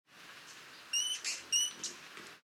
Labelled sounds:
Snowy-bellied Hummingbird (Saucerottia edward)
- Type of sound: song
- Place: Cerro Azul area, Panama
- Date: 2015-02-23 9:00